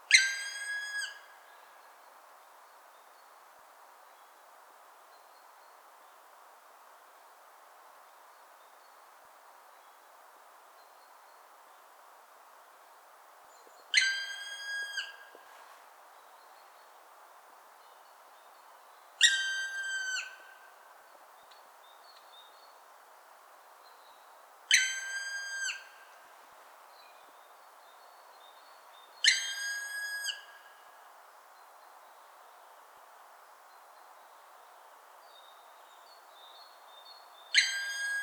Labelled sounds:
Black Woodpecker (Dryocopus martius)